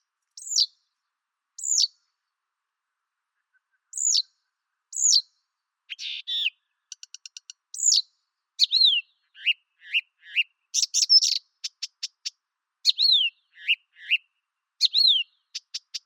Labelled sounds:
Blyth's Reed Warbler (Acrocephalus dumetorum)
- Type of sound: song